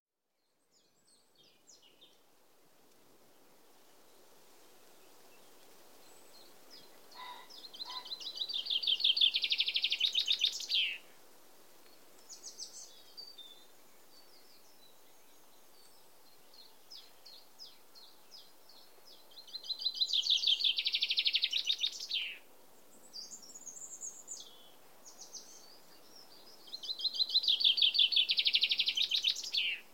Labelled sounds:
Common Chaffinch (Fringilla coelebs)
- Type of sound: song
- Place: North Norfolk District (near Lower Gresham), Norfolk, England, United Kingdom
- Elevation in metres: 50
- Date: 2017-04-23 11:30
- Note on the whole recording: No modification Small woodland area - accompanied by Wren, Chiffchaff and blackbird